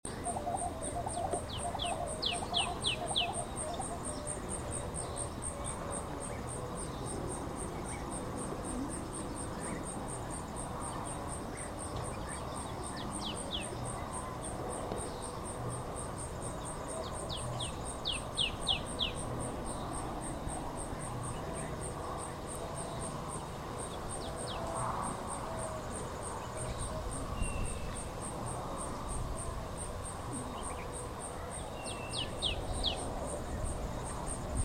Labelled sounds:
Splendid Sunbird (Cinnyris coccinigastrus)
- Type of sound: call
- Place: Shai Hills Resource Reserve, Ghana
- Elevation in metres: 80
- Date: 2015-03-24 17:00
- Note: Male calling late afternoon